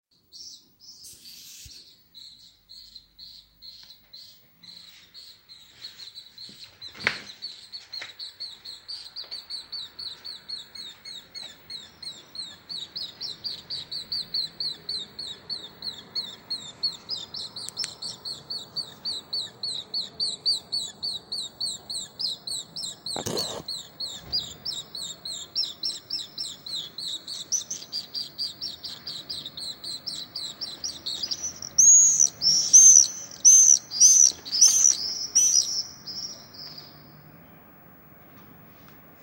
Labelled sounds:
Common Swift (Apus apus)
- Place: Observatoriegatan (near Stockholm), Stockholm Municipality, Stockholms län, Sweden
- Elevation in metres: 40
- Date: 2023-07-29 21:00
- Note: Not shure if it is the young birds who are begging for food,or the parents that you hear